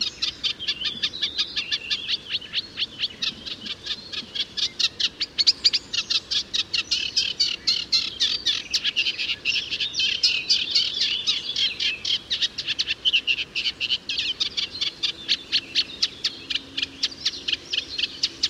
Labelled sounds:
Eurasian Reed Warbler (Acrocephalus scirpaceus)
- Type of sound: song